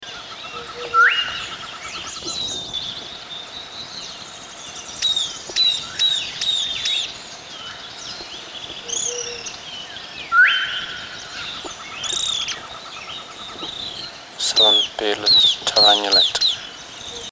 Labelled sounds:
Southern Beardless Tyrannulet (Camptostoma obsoletum)
- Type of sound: call, song
- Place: near Sozoranga, Loja, Ecuador
- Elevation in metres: 1000
- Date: 1991-02-05
- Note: Previously published on AVoCet as AV10219. Certainty: 100%. ID determined by: not specifically indicated; recordist normally sees birds recorded and indicates if any question; matches XC cuts. GPS: Google Earth